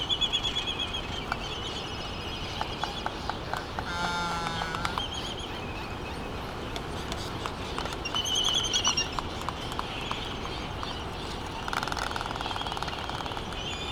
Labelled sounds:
Laysan Albatross (Phoebastria immutabilis)
- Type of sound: display